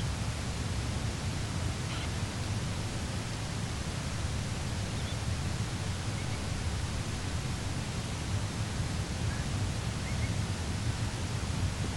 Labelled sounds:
Eurasian Whimbrel (Numenius phaeopus)
- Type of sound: nocturnal flight call